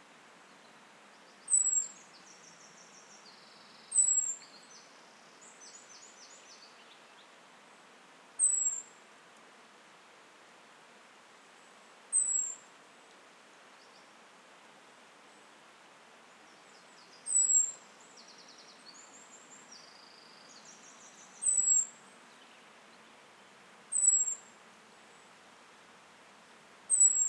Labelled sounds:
European Robin (Erithacus rubecula)
- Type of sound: alarm call